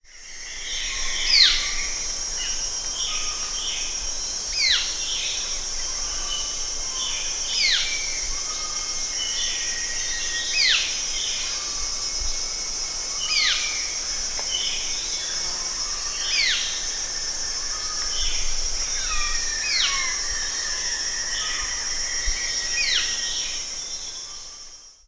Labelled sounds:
Dark-throated Oriole (Oriolus xanthonotus)
- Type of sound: call
- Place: Danum Valley, Sabah, Borneo, Malaysia
- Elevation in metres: 300